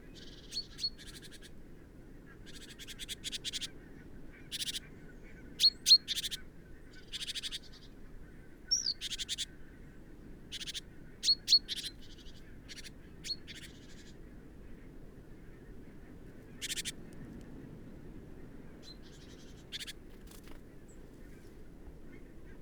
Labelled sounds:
Great Tit (Parus major)
- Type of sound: call